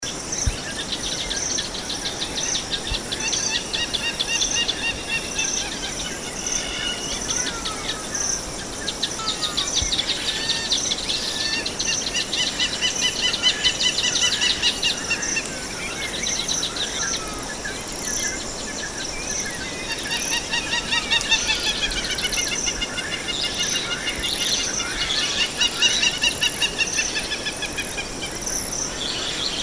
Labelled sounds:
Hamerkop (Scopus umbretta)
- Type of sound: call, song
- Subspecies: minor
- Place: Mole National Park, Ghana
- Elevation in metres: 200
- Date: 2010-03-08
- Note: Several birds along the waters edge below mole motel